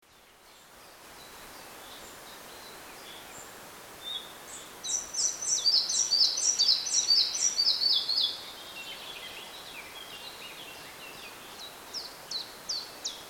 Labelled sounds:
Red-breasted Flycatcher (Ficedula parva)
- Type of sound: song
- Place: Kamniška Bistrica, Kamnik, Slovenia
- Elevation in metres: 800
- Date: 2020-05-18 10:00